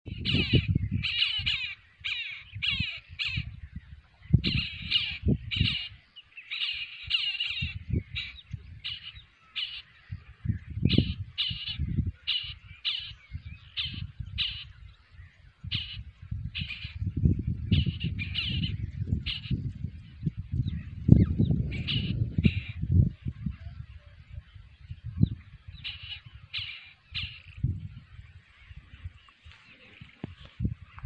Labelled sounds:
Northern Pied Babbler (Turdoides hypoleuca)
- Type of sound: alarm call, call
- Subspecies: hypoleuca
- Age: adult, juvenile
- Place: Mandegee farm, oloitoktok, Kenya
- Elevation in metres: 1500
- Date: 2020-12-22 8:10
- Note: a family group calling near a juvenile bird